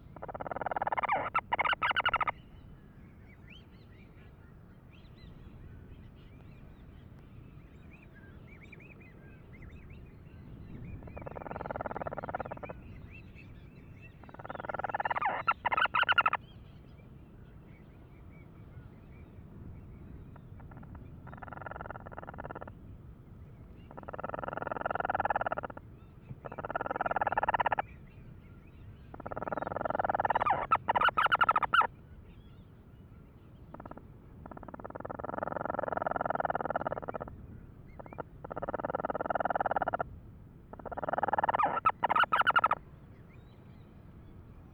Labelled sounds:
Cape Verde Storm Petrel (Hydrobates jabejabe)
- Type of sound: song